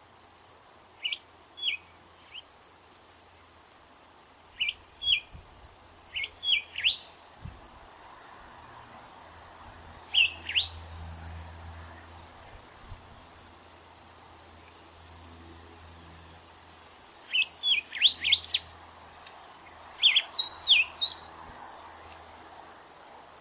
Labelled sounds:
Rufous Whistler (Pachycephala rufiventris)
- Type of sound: call